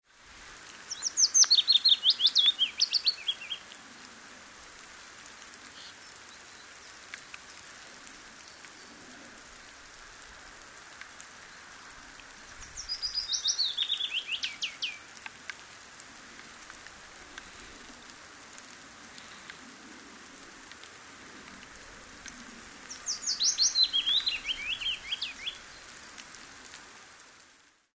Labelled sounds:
Willow Warbler (Phylloscopus trochilus)
- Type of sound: song
- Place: Waalsdorpervlakte, Meijendel, Wassenaar, ZH, Netherlands
- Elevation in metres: 2
- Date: 2011-04-05 08:45